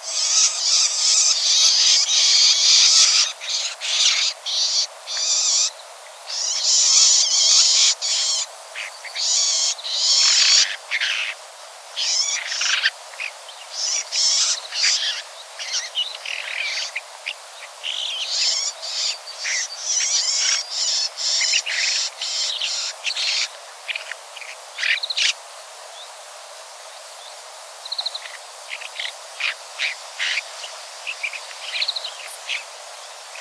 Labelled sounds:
Red-backed Shrike (Lanius collurio)
- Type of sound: begging call
- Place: Augsburg, Schiessplatzheide a, Germany
- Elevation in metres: 500
- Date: 2011-07-28 10:00
- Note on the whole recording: at a little heath in mixed forest --apart from the cries of juvenile red-backed shrikes of the recording the rest seems to be a male subsong. -- - see same birds now better filtered are XC164225, XC164226